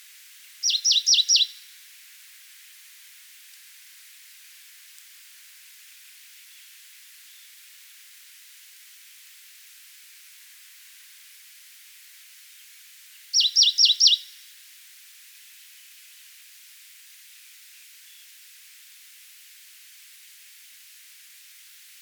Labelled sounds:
Dusky Warbler (Phylloscopus fuscatus)
- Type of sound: song
- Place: Baikal Ringing Station, Tankhoy, Irkutsk, Russian Federation
- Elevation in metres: 440
- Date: 2018-06-08 07:37